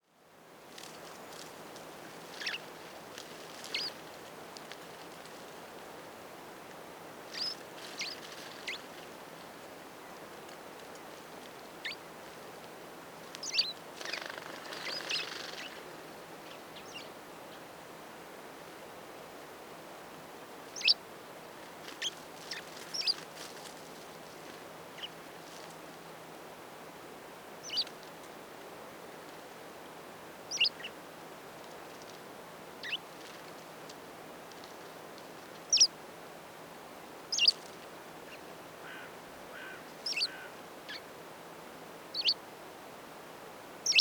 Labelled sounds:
Eurasian Tree Sparrow (Passer montanus)
- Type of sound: call
- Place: Kallaste, Tartu maakond, Estonia
- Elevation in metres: 40
- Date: 2023-11-05 09:00